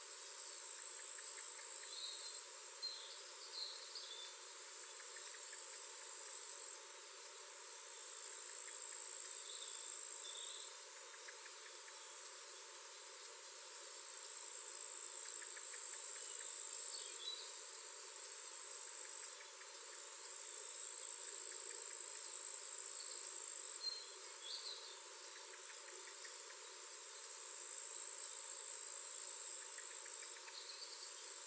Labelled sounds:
European Robin (Erithacus rubecula)
- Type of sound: song